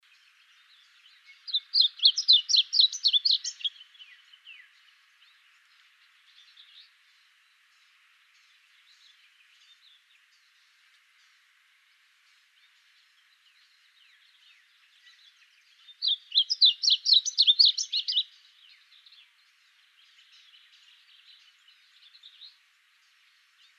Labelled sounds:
Varied Bunting (Passerina versicolor)
- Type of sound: song
- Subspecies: dickeyae
- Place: San Bernardino National Wildlife Refuge, Cochise County, Arizona, United States
- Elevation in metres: 1100
- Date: 2015-06-07 11:26
- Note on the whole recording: adult male low to medium inside mesquites; interval shortened at 2:05